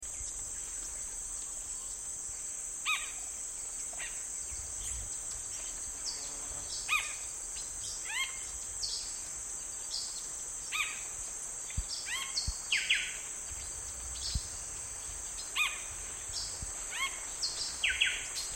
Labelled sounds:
Plain-crowned Spinetail (Synallaxis gujanensis)
- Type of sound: call
- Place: San Lorenzo, Loreto, Peru
- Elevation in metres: 160
- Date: 2013-06-09